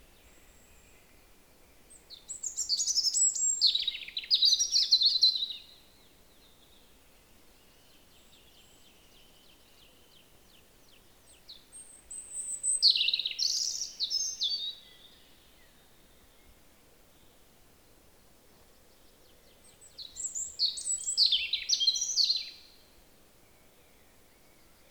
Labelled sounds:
European Robin (Erithacus rubecula)
- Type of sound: song
- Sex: male
- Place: Gmina Kuźnica (near Kowale), sokólski, podlaskie, Poland
- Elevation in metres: 170
- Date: 2016-04-29 18:30